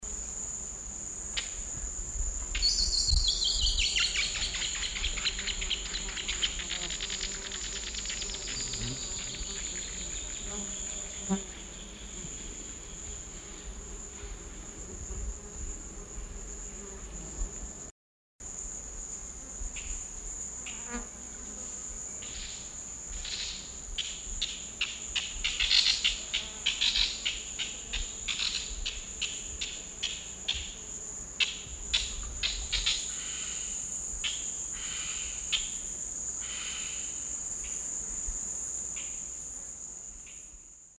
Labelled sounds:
Amazon Kingfisher (Chloroceryle amazona)
- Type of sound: call, song
- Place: Rio Caurés, AM, Brazil
- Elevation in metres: 21
- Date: 2002-09-27 15:00
- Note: Rio Urupendiaú, at mouth of Rio Caurés. Flooded black water ('igapó') forest